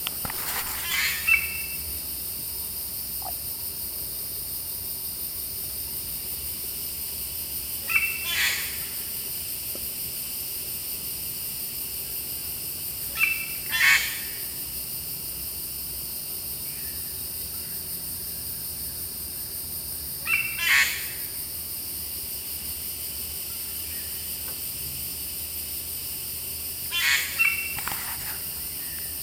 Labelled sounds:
Bornean Treepie (Dendrocitta cinerascens)
- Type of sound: call
- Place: Mt Kinabalu Nr Park HQ Sabah, Malaysia
- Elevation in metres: 1600
- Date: 2017-04-15 16:00